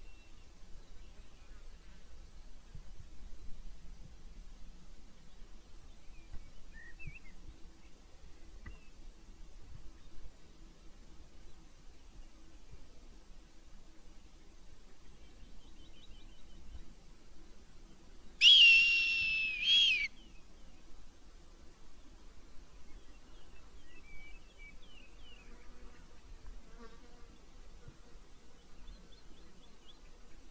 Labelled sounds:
Red Kite (Milvus milvus)
- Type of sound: call